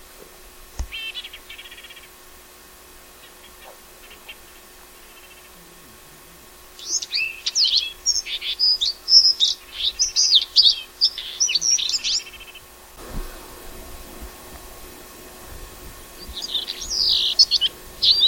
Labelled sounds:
Przevalski's Redstart (Phoenicurus alaschanicus)
- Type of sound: song